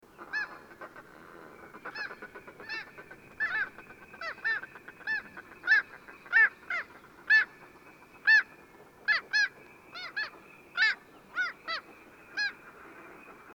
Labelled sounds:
Black-legged Kittiwake (Rissa tridactyla)
- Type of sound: call
- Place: Heimaey, Vestmannaeyjar, Iceland
- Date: 2011-06-03 06:16